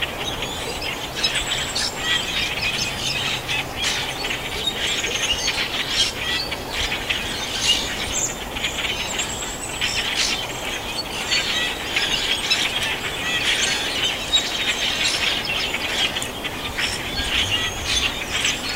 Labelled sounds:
Common Grackle (Quiscalus quiscula)
- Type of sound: call